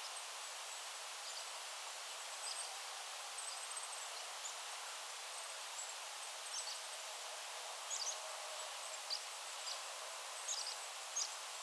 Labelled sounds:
Goldcrest (Regulus regulus)